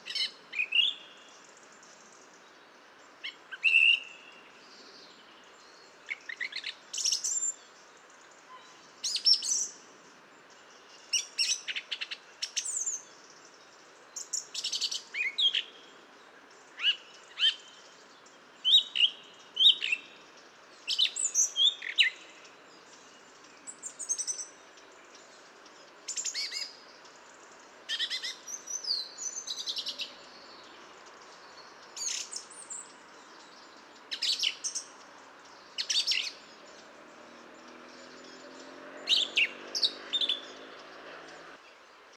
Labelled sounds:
Song Thrush (Turdus philomelos)
- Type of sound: song